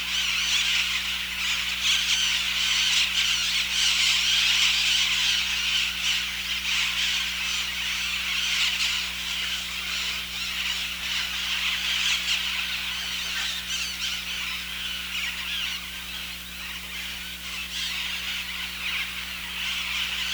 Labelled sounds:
Blue-crowned Parakeet (Thectocercus acuticaudatus)
- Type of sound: flight call